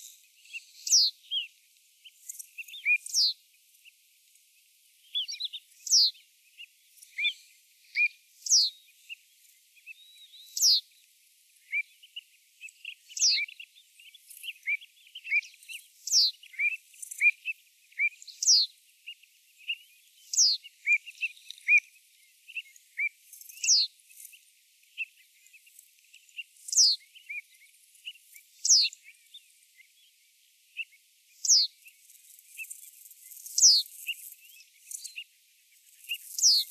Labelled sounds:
Pallas's Reed Bunting (Emberiza pallasi)
- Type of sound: call
- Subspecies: lydiae
- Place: Erkhee Nuur, Mongolia
- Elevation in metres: 834
- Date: 2010-08-01 17:00
- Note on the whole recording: Very rare recording! Ssp. lydiae (Mongolian Bunting) is a potential split